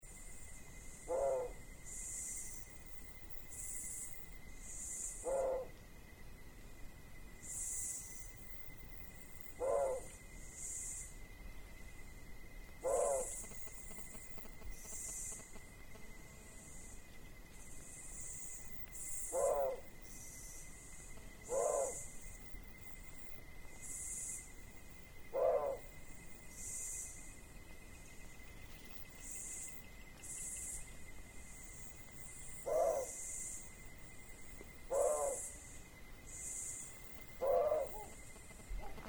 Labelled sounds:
Rufous-banded Owl (Strix albitarsis)
- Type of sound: call
- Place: Colombia Rio Blanco Reserve. Manizales. Caldas, Colombia
- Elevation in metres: 2500
- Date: 2011-08-05 20:00